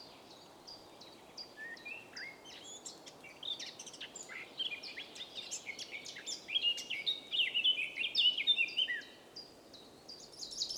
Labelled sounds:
Common Chaffinch (Fringilla coelebs)
- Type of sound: song